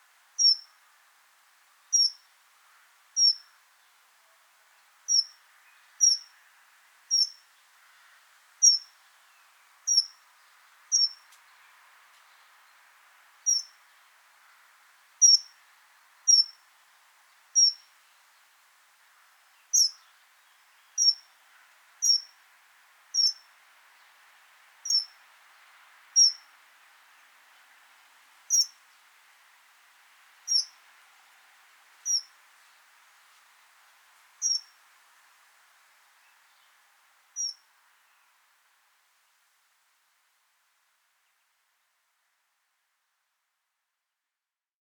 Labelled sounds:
Dunnock (Prunella modularis)
- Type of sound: call